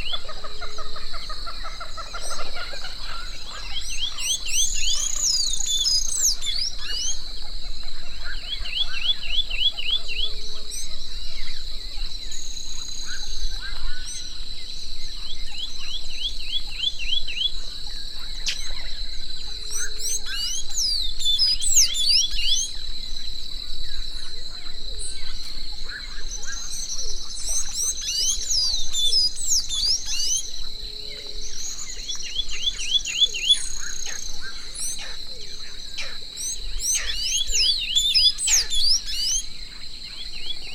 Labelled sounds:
Sayaca Tanager (Thraupis sayaca)
- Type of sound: song